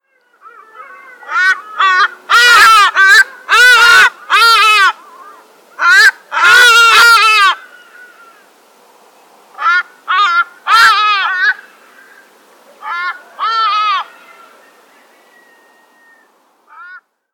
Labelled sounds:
Hadada Ibis (Bostrychia hagedash)
- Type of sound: flight call
- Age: adult
- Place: City of Matlosana (near Klerksdorp), Southern DC, North West, South Africa
- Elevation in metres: 1300
- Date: 2020-05-15 06:00
- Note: Flight call of birds above suburbia